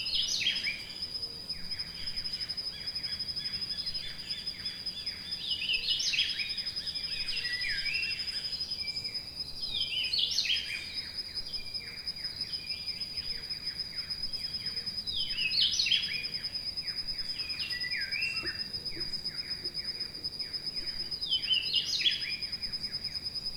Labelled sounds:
Speckle-breasted Wren (Pheugopedius sclateri)